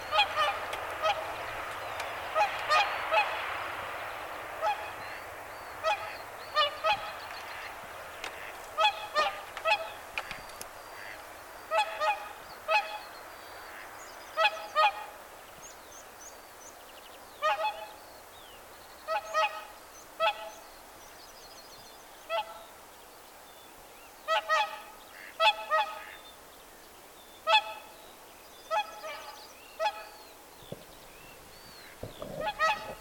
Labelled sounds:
Whooper Swan (Cygnus cygnus)
- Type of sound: call
- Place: Sågdammen, Skultuna, Västmanlands län, Sweden
- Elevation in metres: 40
- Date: 2019-04-30 06:30